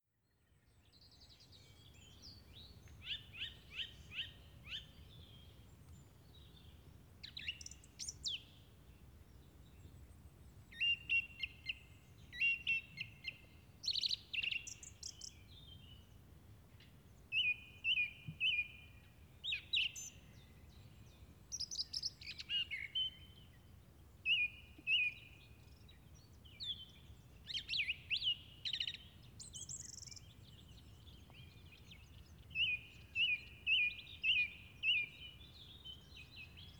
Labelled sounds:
Song Thrush (Turdus philomelos)
- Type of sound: song
- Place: Naturpark Stromberg-Heuchelberg, Baden-Württemberg, Germany
- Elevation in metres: 300
- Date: 2018-04-09 15:08
- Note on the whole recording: Perched on fir tree in field hedge, close to fruit orchard and forest. Part 1 of 2 (XC410323)